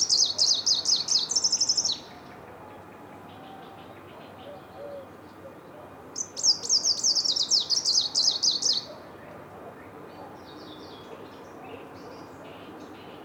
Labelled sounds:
Greenish Warbler (Phylloscopus trochiloides)
- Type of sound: song